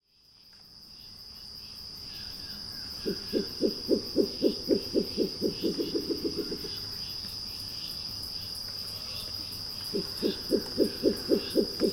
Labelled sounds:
Spectacled Owl (Pulsatrix perspicillata)
- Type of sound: song
- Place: VC-201, km 1, 3 leste - Ribeirão, Brasília, Distrito Federal, Brazil
- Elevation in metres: 800
- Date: 2024-03-20 05:54